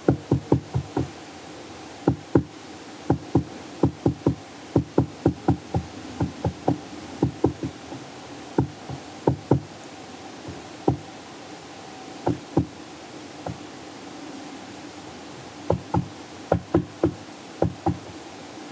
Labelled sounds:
Black Woodpecker (Dryocopus martius)
- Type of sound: drumming